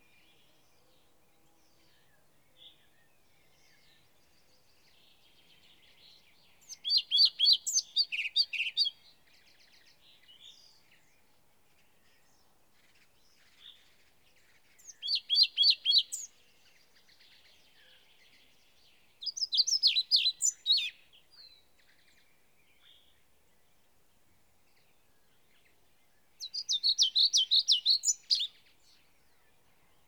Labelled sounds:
European Pied Flycatcher (Ficedula hypoleuca)
- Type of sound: song